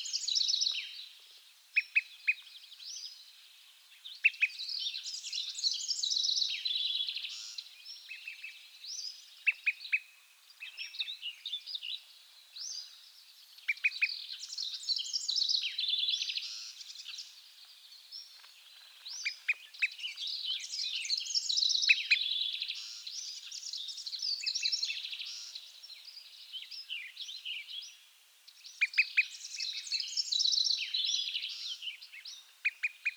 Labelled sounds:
Olive-sided Flycatcher (Contopus cooperi)